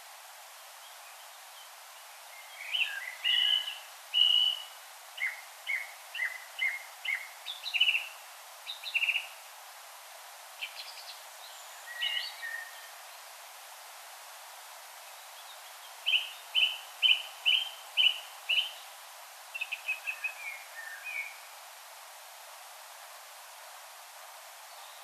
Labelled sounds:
Song Thrush (Turdus philomelos)
- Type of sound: song